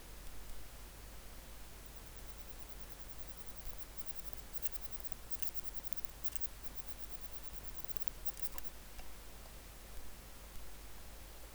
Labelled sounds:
Odontura stenoxypha
- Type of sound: calling song, female song
- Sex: female, male
- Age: adult
- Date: 2010-04-29 23:00
- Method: studio recording
- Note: original filename: ODAR1052.wav, original species name: Odontura arcuata, Weibchen in 10x10x10 Plastikkäfig, Männchen in großem Drosophila-Röhrchen mit UHER-Mikro